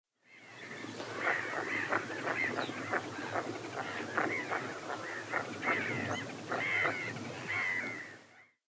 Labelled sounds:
Common Merganser (Mergus merganser)
- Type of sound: call
- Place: Björn, Uppland, Sweden
- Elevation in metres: 50
- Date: 2012-04-30 08:00